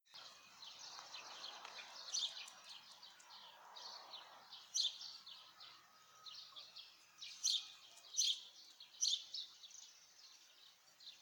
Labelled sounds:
House Sparrow (Passer domesticus)
- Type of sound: call
- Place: Railway near Sadowa, Leszno, wielkopolskie, Poland
- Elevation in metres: 110
- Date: 2019-07-01 12:00